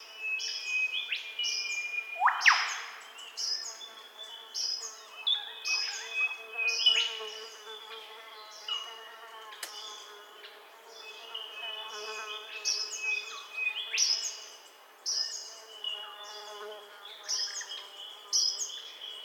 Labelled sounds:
Rockwarbler (Origma solitaria)
- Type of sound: song
- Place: Wollemi, Lithgow City Council, New South Wales, Australia
- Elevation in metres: 700
- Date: 2020-11-17 07:00
- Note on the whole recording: extracted from soundscape recording 12 months after severe bushfires deep gully forest